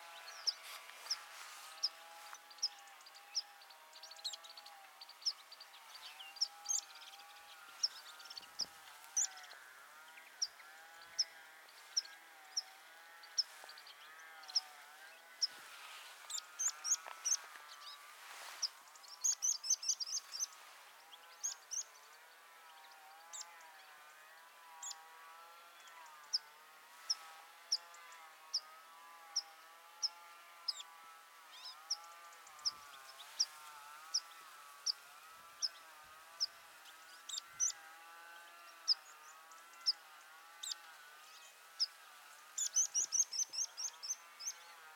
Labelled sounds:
Meadow Pipit (Anthus pratensis)